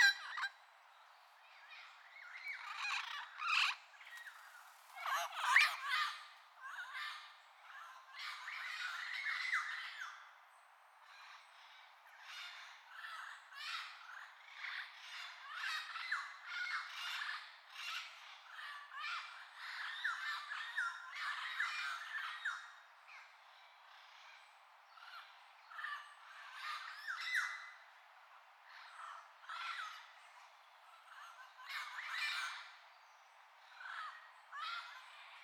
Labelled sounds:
Yellow-headed Amazon (Amazona oratrix)
- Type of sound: call